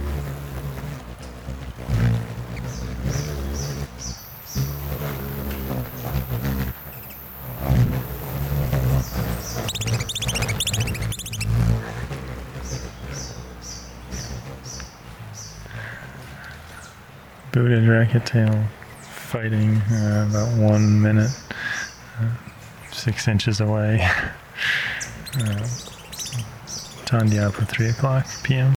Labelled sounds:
White-booted Racket-tail (Ocreatus underwoodii)
- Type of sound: call